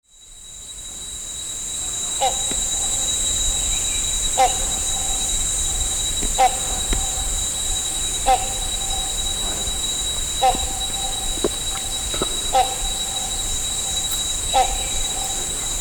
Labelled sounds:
Great Hornbill (Buceros bicornis)
- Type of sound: call
- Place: Tambon Tha Khanon, Amphoe Khiri Rat Nikhom, Chang Wat Surat Thani, Thailand
- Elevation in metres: 130
- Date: 2015-02-05 17:00